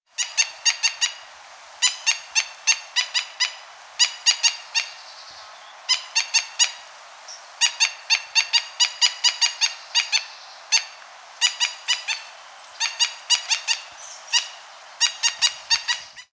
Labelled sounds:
Grey-breasted Mountain Toucan (Andigena hypoglauca)
- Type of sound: call
- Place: Podocarpus Cajanuma, Loja, Ecuador
- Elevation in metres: 2500
- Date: 1993-12-25 16:00
- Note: ID certainty 100%. (Archiv. tape 23 side B track 35 seq. A)